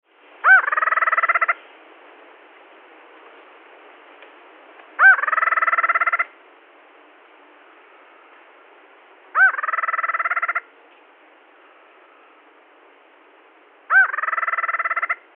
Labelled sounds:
Black-crowned Antshrike (Thamnophilus atrinucha)
- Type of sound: call
- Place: Gamboa, Colon province, Panama
- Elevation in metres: 80